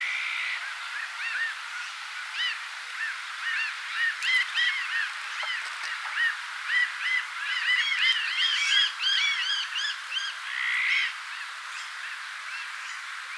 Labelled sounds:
Iberian Magpie (Cyanopica cooki)
- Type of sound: call
- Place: Alvor (near Portimão), Portimão, Faro, Portugal
- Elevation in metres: 50
- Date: 2019-06-29 06:00